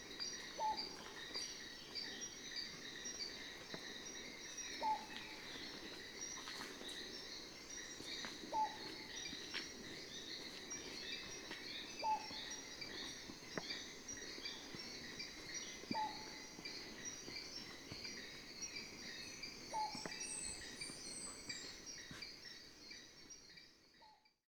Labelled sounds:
Rufous-headed Ground Roller (Atelornis crossleyi)
- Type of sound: song